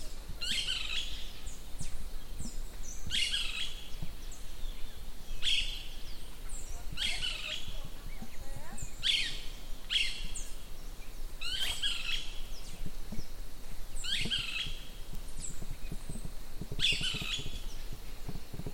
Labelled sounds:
Boat-billed Flycatcher (Megarynchus pitangua)
- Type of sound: call
- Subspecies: pitangua
- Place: Secretário, Petrópolis, Rio de Janeiro, Brazil
- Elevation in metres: 550
- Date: 2018-06-03 09:45